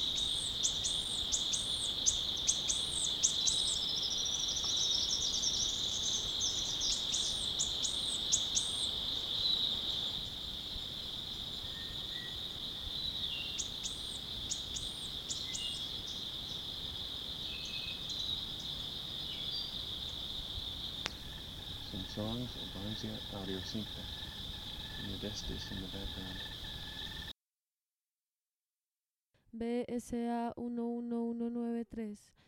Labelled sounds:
Tatama Tapaculo (Scytalopus alvarezlopezi)
- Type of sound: song